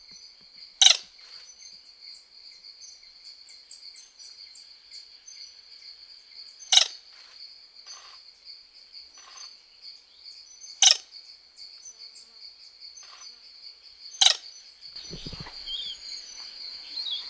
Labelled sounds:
Blue Coua (Coua caerulea)
- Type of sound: alarm call